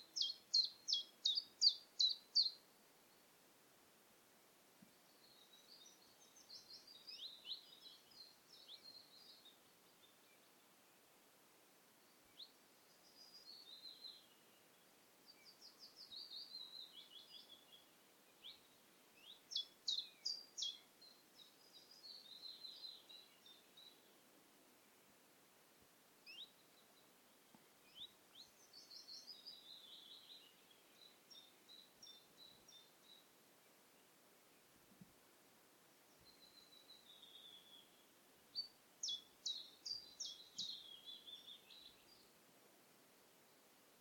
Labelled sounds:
Common Chiffchaff (Phylloscopus collybita)
- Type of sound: song